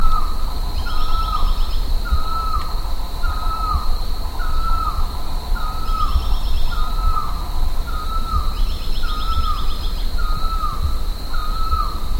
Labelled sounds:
Great Barbet (Psilopogon virens)
- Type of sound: song
- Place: Guangdong province, Nan Kun Shan, China
- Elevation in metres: 550
- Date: 2011-07-03